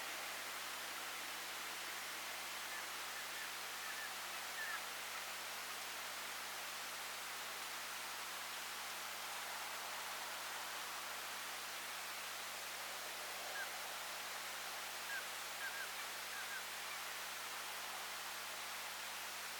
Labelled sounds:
Common Scoter (Melanitta nigra)
- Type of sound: nocturnal flight call
- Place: Belton Woods, Grantham, United Kingdom
- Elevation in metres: 130
- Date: 2021-03-25 22:30